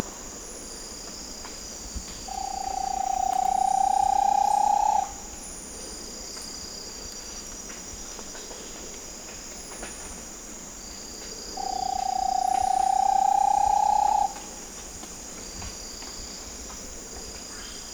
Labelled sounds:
Bahia Tapaculo (Eleoscytalopus psychopompus)
- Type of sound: song
- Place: Maraú, Bahia, Brazil
- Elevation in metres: 140
- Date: 2022-09-21 06:00